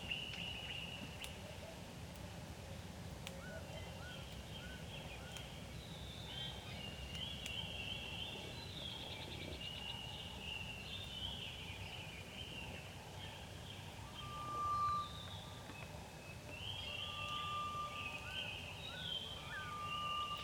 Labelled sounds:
Grey-headed Bushshrike (Malaconotus blanchoti)
- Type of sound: call